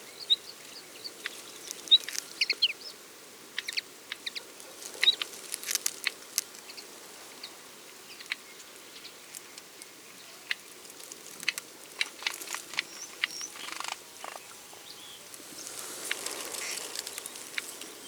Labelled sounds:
Bluethroat (Luscinia svecica)
- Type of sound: alarm call, call
- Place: Les Fosses, Deux-Sèvres, Nouvelle-Aquitaine, France
- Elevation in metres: 60
- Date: 2019-05-05 09:00